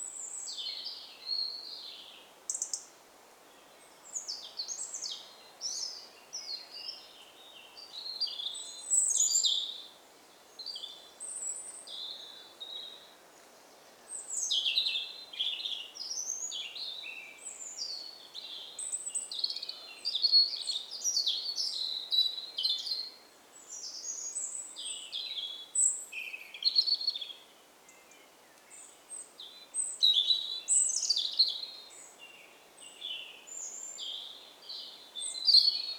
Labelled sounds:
European Robin (Erithacus rubecula)